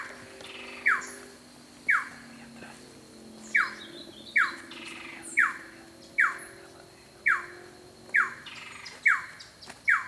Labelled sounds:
Rosy Thrush-tanager (Rhodinocichla rosea)
- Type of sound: call
- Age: adult
- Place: Tena, Cundinamarca, Colombia
- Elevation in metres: 2100
- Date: 2022-07-24 10:30